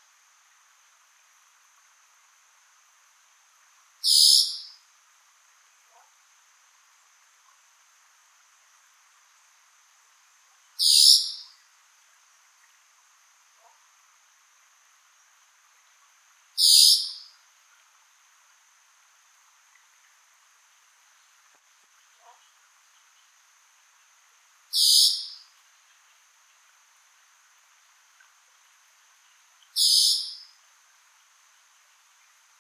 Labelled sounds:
Blue Whistling Thrush (Myophonus caeruleus)
- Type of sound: call